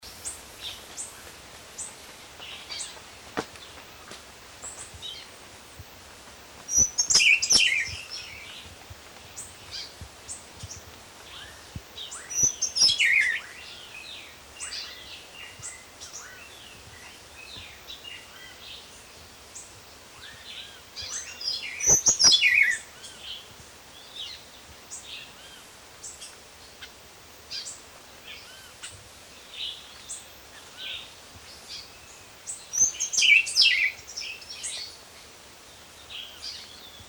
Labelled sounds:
Buff-throated Saltator (Saltator maximus)
- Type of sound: call
- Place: Cockscomb Basin Jaguar Preserve, Dangriga Prov., Belize
- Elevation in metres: 70
- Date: 1994-03-14